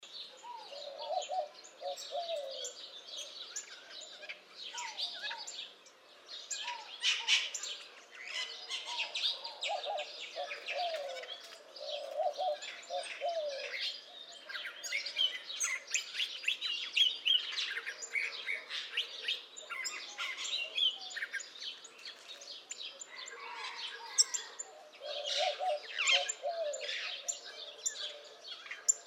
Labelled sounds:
Inca Dove (Columbina inca)
- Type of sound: call, song
- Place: Alamos, Sonora, Mexico
- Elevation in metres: 300
- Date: 2016-03-21 08:12